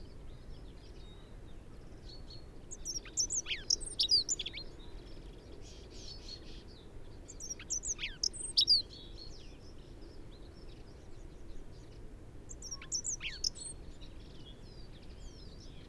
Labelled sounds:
Dunnock (Prunella modularis)
- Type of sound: song
- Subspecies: occidentalis
- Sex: male
- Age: adult
- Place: Ryedale District (near Helperthorpe), North Yorkshire, England, United Kingdom
- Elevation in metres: 80
- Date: 2021-06-05 05:47